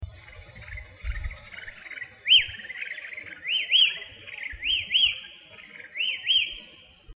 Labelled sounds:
Green Pygmy Goose (Nettapus pulchellus)
- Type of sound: call
- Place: Lakeland, Cook Shire, Queensland, Australia
- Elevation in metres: 150
- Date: 2015-05-29 14:30
- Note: At a pond on the right, in the direction of Cooktown, State Route 40